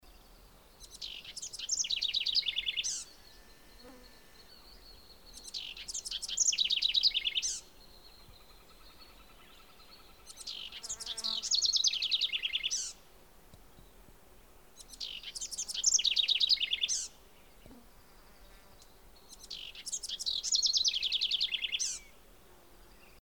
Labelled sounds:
House Wren (Troglodytes aedon)
- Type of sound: song
- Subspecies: parkmanii
- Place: La Corona Abajo, Sierra San Pedro Martir, Baja California, Mexico
- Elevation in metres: 2000
- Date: 2001-06-17